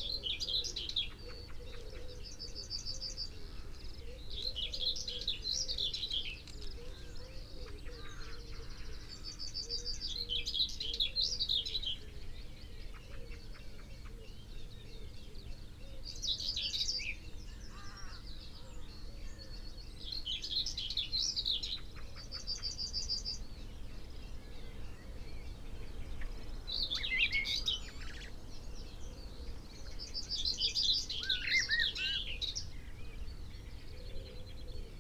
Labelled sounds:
Common Whitethroat (Curruca communis)
- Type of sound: song